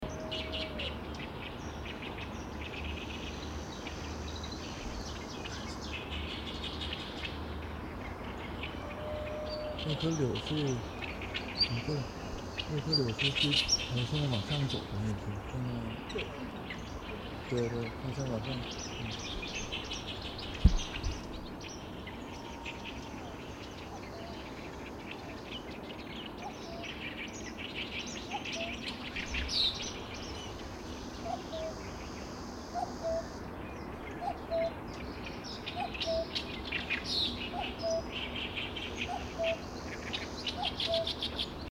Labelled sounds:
Chinese Bush Warbler (Locustella tacsanowskia)
- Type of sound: song
- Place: Beijing, Yuanmingyuan Park, China
- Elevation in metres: 50
- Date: 2022-05-27 06:00
- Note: zoom h5+ntg5